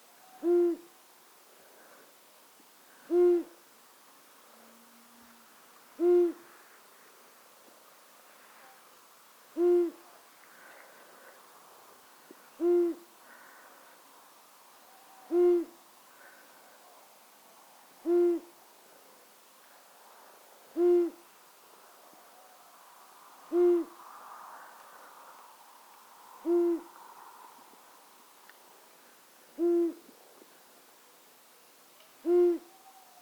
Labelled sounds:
Long-eared Owl (Asio otus)
- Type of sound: song